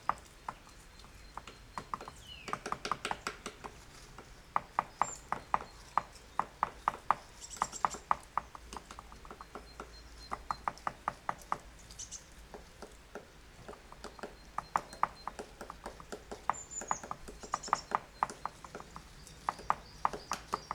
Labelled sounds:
Great Spotted Woodpecker (Dendrocopos major)
- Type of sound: call